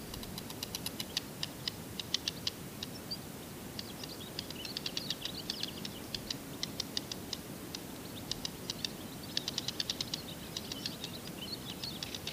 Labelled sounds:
Black Redstart (Phoenicurus ochruros)
- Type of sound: alarm call, call
- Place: Cabranosa, Sagres, Vila do Bispo, Faro, Portugal
- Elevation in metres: 60
- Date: 2020-10-30 17:00
- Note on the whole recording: Noise-reduction -5db Normalized -6db